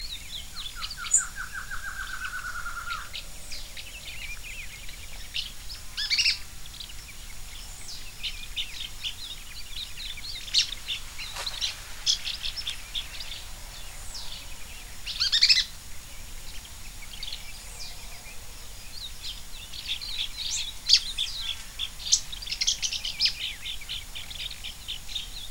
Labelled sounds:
Mouse-colored Tyrannulet (Phaeomyias murina)
- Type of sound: call
- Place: Lagoa Grande area, Pernambuco, Brazil
- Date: 2004-01-28 07:30
- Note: ID certainty 100%. (Archiv. tape 303 side B track 6 seq. A)